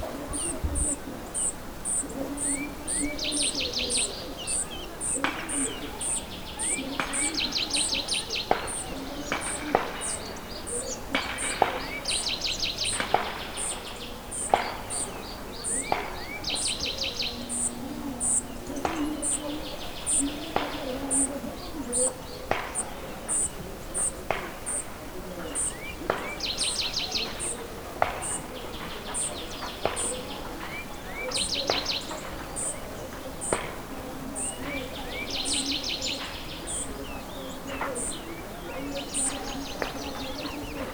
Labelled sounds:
Abyssinian Slaty Flycatcher (Melaenornis chocolatinus)
- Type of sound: call
- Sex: male
- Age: adult
- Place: ጉለሌ። (near Goro), North Shewa, Oromia, Ethiopia
- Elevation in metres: 2700
- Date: 2023-05-04 08:00